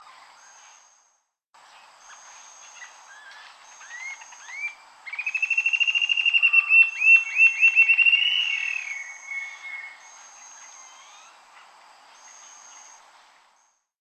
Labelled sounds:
Bluish-fronted Jacamar (Galbula cyanescens)
- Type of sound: song
- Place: Pilcopata area, Madre de Dios, Peru
- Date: 2009-07-29 14:00
- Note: ID certainty 100%. (Archiv. tape 546 side A track 113 seq. B)